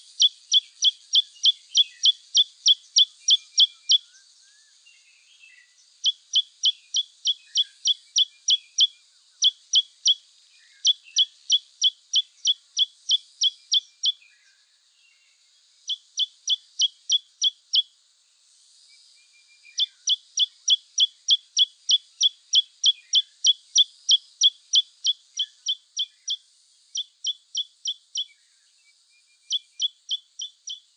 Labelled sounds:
Common Tailorbird (Orthotomus sutorius)
- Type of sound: song